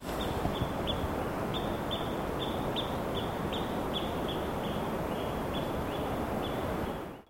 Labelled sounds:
Parrot Crossbill (Loxia pytyopsittacus)
- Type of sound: call
- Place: Schaijk, Landerd, North Brabant, Netherlands
- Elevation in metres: 20
- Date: 2013-12-16 12:15